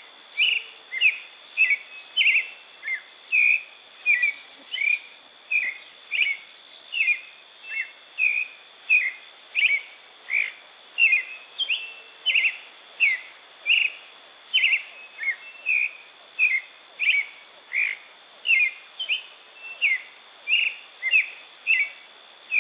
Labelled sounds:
Creamy-bellied Thrush (Turdus amaurochalinus)
- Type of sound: song